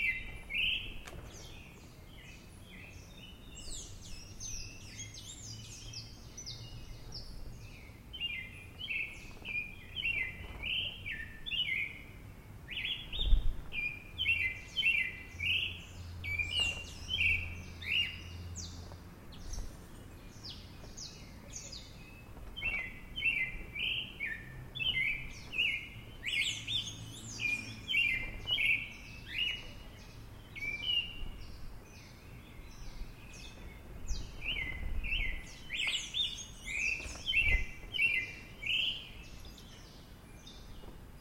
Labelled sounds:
Black-billed Thrush (Turdus ignobilis)
- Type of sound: dawn song